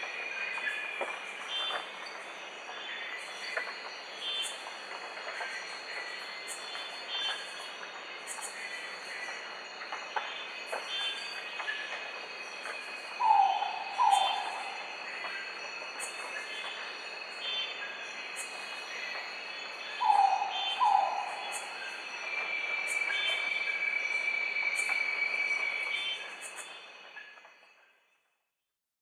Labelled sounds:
Papuan Boobook (Ninox theomacha)
- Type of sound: song